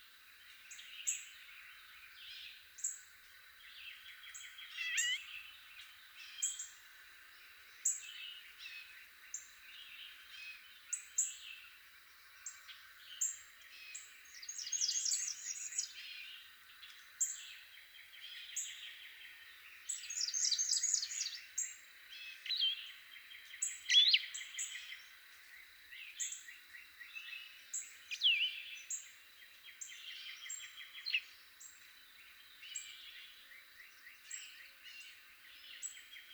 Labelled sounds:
Blue-headed Vireo (Vireo solitarius)
- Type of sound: call, song
- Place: Oak Hammock Trail, Merritt Island NWR, Brevard County, Florida, United States
- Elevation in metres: 0
- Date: 2014-04-10 08:34
- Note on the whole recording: migrant hidden in oaks